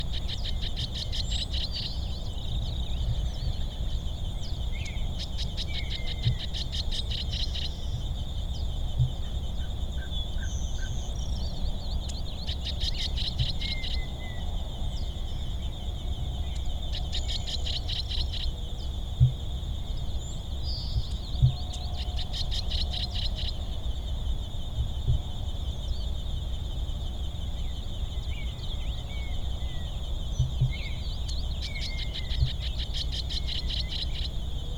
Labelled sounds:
Lesser Grass Finch (Emberizoides ypiranganus)
- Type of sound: song
- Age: adult
- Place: Ubajay, Departamento Colón, Entre Ríos, Argentina
- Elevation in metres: 30
- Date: 2020-10-07 07:00